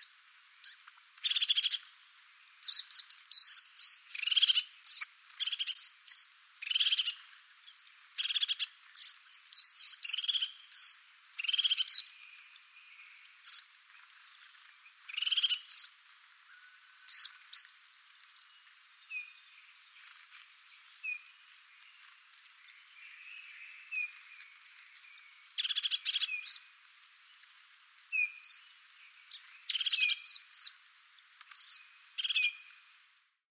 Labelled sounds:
European Crested Tit (Lophophanes cristatus)
- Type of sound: call